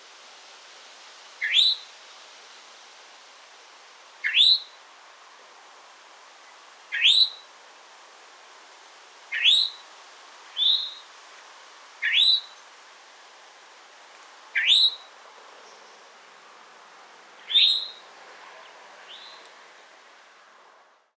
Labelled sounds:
Eastern Towhee (Pipilo erythrophthalmus)